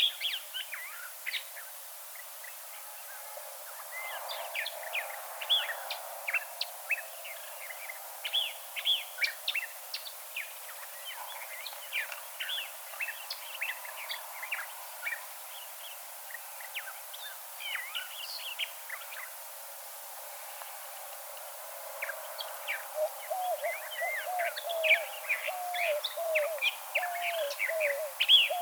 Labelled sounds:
Ocellated Thrasher (Toxostoma ocellatum)
- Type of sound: song